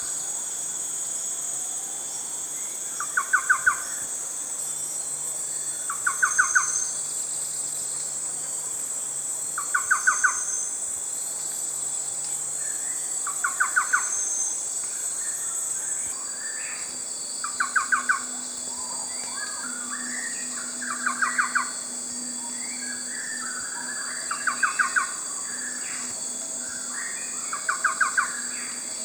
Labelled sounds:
Orange-breasted Trogon (Harpactes oreskios)
- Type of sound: song
- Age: adult
- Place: Bukit Teresek, Malaysia National Park (near Kuala Tahan), Pahang, Malaysia
- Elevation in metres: 320
- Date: 1984-04-25 11:00
- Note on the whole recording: One up in tree on summit of Bukit Teresek in dry ridge-top forest around clearing at 300m